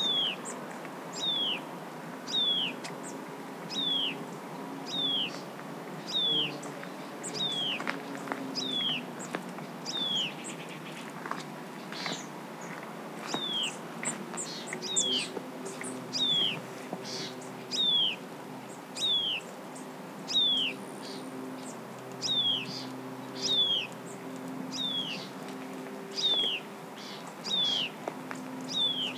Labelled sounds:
Hutton's Vireo (Vireo huttoni)